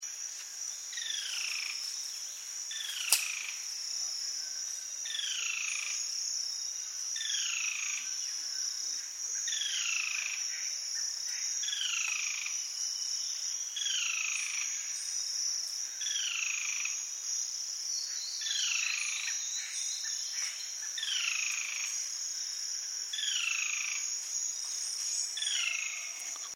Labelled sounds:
Olive-backed Foliage-gleaner (Automolus infuscatus)
- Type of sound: song
- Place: ZF3, Km 41, Manaus, Brazil
- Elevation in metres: 130
- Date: 2015-09-10 06:30
- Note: Response to playback from a bird (the same as in XC286609) in dense understory, about 2m up. Bret Whitney recording simultaneously